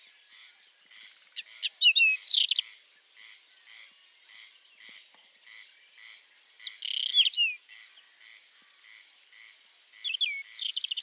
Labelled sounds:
Whinchat (Saxicola rubetra)
- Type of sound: song
- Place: Soulaire-et-Bourg, Maine-et-Loire, Pays de la Loire, France
- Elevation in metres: 20
- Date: 2019-05-26 04:00